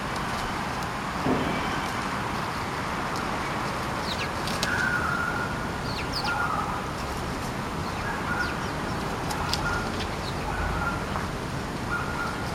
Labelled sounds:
House Sparrow (Passer domesticus)
- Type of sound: call